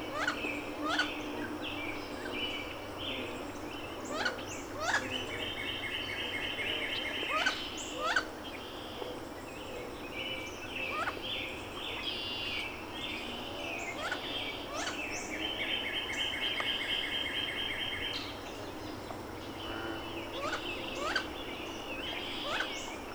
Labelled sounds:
Wood Duck (Aix sponsa)
- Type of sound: alarm call
- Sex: female
- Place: Lower Moreland (near Bryn Athyn), Montgomery County, Pennsylvania, United States
- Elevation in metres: 60
- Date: 2013-09-19 09:50